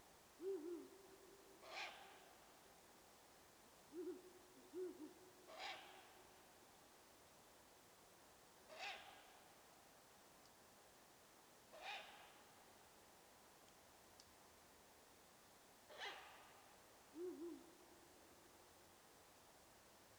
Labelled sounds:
Ural Owl (Strix uralensis)
- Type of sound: duet, song
- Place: Leksand, Leksand Municipality, Dalarna County, Sweden
- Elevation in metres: 260
- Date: 2023-05-21 01:00